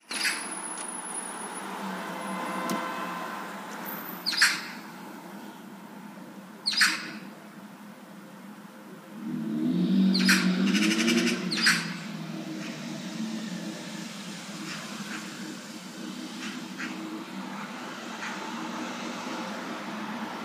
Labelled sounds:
Eurasian Magpie (Pica pica)
- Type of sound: call
- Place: Villeurbanne, Rhône, Auvergne-Rhône-Alpes, France
- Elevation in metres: 180
- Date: 2016-12-06 16:00
- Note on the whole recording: Recorded using mobile phone in AAC format and converted to MP3 using Audacity for editing. Highpass filter 200 hz